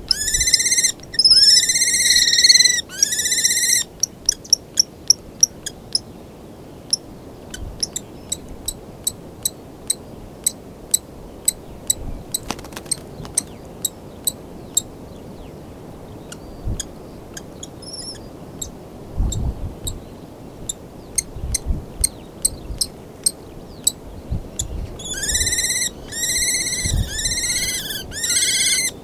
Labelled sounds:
Common Kestrel (Falco tinnunculus)